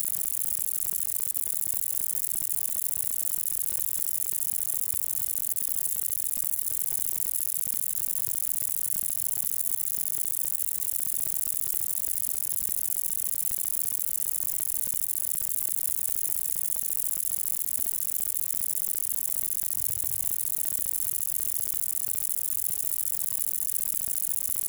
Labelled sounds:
Long-winged Conehead (Conocephalus fuscus)